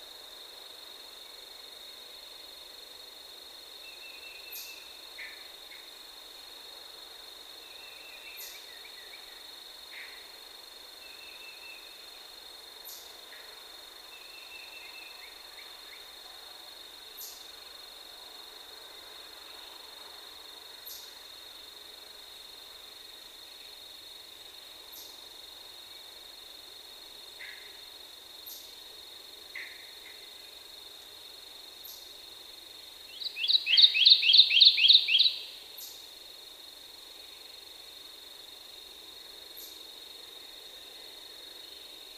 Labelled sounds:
Kentucky Warbler (Geothlypis formosa)
- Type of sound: song